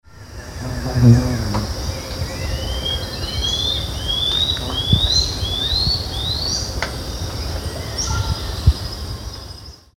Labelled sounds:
Common Scale-backed Antbird (Willisornis poecilinotus)
- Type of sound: song
- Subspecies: lepidonota
- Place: Morona-Santiago: e-slope Cord. de Cutucú: Uuntsuants, Ecuador
- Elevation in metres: 1000
- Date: 2002-01-28 06:45